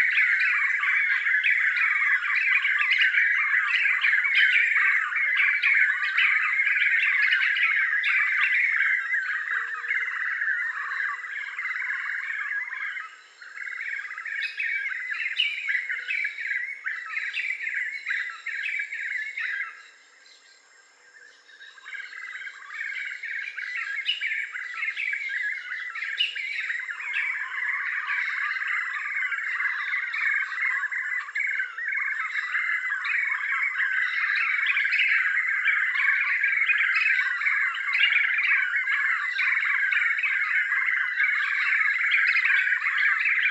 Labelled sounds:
Black-fronted Nunbird (Monasa nigrifrons)